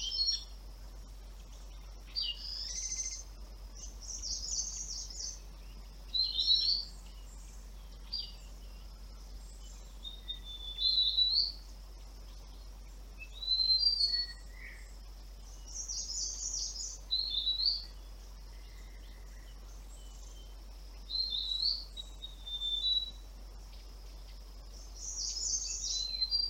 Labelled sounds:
Mountain Tailorbird (Phyllergates cucullatus)